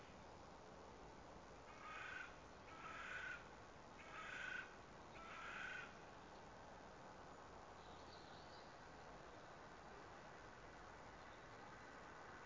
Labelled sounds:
Carrion Crow (Corvus corone)
- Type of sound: call
- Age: adult
- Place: Great Britain (near Highbridge), Somerset, England, United Kingdom
- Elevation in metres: 10
- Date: 2021-09-18 06:18